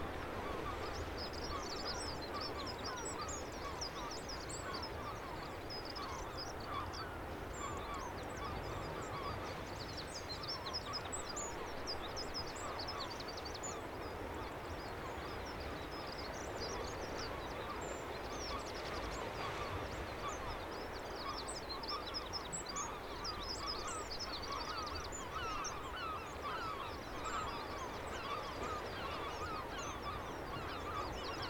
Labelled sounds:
European Herring Gull (Larus argentatus)